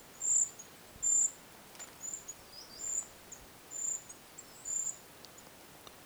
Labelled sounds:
Eurasian Treecreeper (Certhia familiaris)
- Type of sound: call
- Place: Miskolc, Miskolci, Borsod-Abaúj-Zemplén, Hungary
- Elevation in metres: 750
- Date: 2012-01-27 11:00
- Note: Not modified. Edge of mature deciduous forest, but no exact location